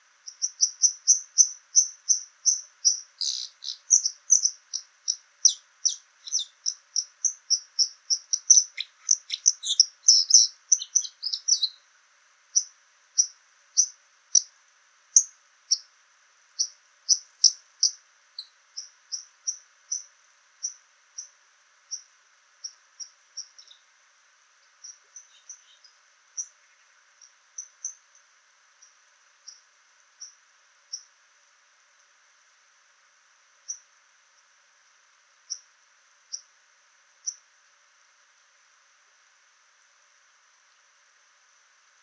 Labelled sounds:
White-throated Dipper (Cinclus cinclus)
- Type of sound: song
- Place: Menétrux-en-Joux, Jura, Bourgogne-Franche-Comté, France
- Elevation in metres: 650
- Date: 2022-01-29 17:00